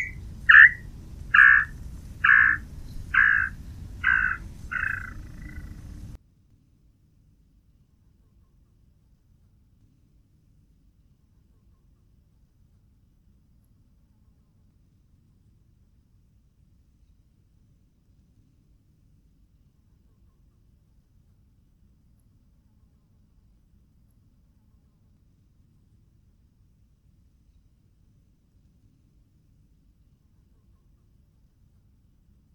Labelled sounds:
Small-billed Tinamou (Crypturellus parvirostris)
- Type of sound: song